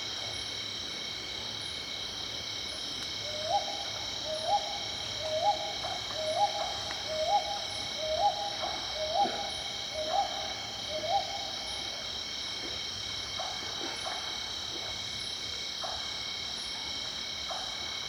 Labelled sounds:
Brown Hawk-Owl (Ninox scutulata)
- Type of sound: song